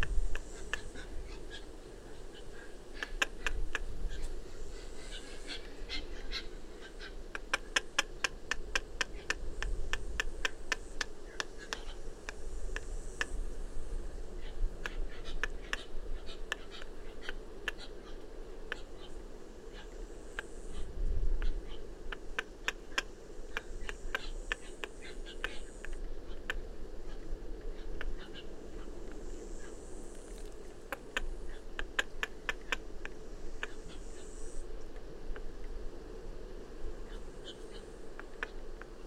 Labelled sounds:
Brown Booby (Sula leucogaster)